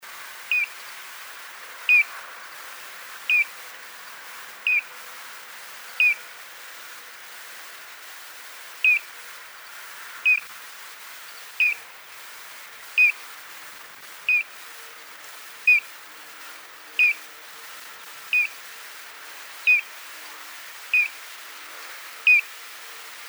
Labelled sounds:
Collared Crescentchest (Melanopareia torquata)
- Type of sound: song
- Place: Itirapina, SP, Brazil
- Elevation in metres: 750
- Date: 1998-10-20 08:36
- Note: open cerrado (campo sujo)